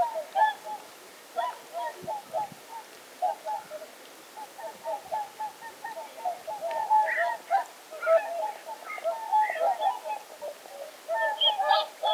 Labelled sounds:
Whooper Swan (Cygnus cygnus)